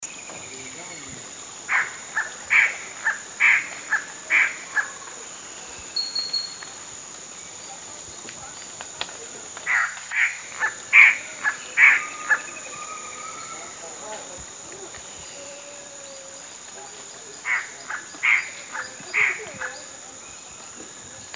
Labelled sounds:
Grey Antbird (Cercomacra cinerascens)
- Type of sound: song
- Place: Rio Teuini, Serginal Tupy, Pauini, Amazonas, Brazil
- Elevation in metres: 100
- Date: 2013-05-08 07:30
- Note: Em trilha de várzea, no Rio Teuini (afluente da margem esquerda do Rio Purus), sul do Amazonas. Durante expedição de avaliação para ampliação da Floresta Nacional do Purus